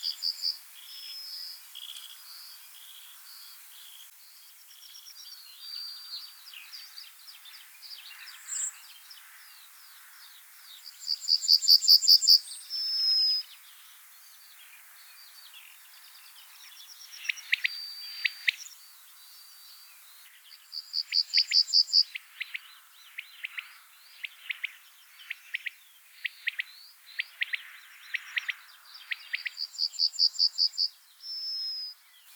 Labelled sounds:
Common Quail (Coturnix coturnix)
- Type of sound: song